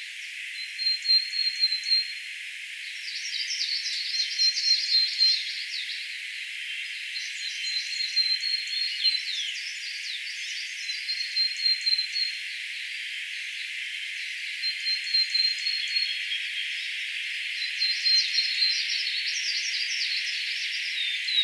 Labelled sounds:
Willow Tit (Poecile montanus)
- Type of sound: song